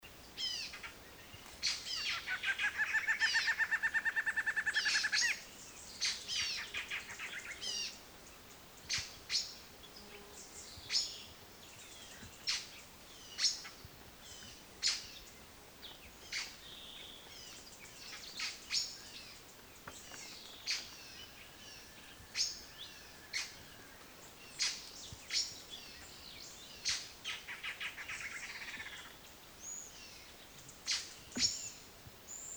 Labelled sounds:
Black-headed Saltator (Saltator atriceps)
- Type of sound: call, song
- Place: Rio Bravo Research Area, Orange Walk Dist., Belize
- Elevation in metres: 100
- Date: 1994-02-22
- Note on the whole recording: Natural calls with a few song phrases